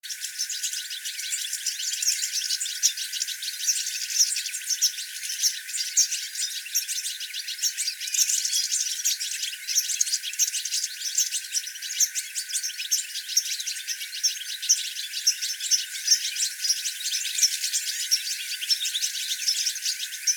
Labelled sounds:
European Goldfinch (Carduelis carduelis)
- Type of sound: call
- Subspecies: volgensis
- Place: Ryksha, Russian Federation
- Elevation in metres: 120
- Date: 2014-08-31 08:30